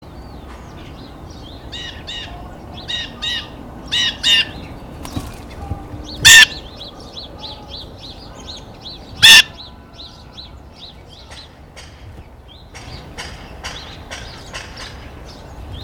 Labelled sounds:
Blue Jay (Cyanocitta cristata)
- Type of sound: call, flight call
- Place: Oyster Bay (near Lattingtown), Nassau, New York, United States
- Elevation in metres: 10
- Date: 2015-03-12 09:30